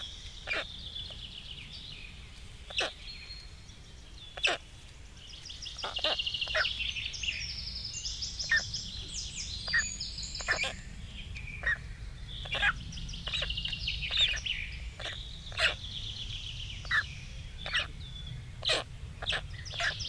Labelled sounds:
Black Stork (Ciconia nigra)